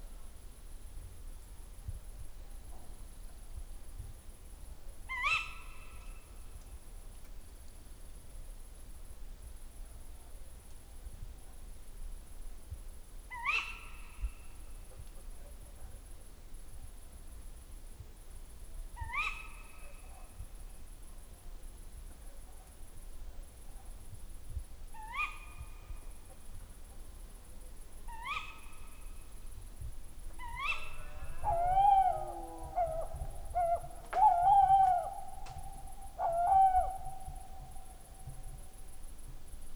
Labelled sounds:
Tawny Owl (Strix aluco)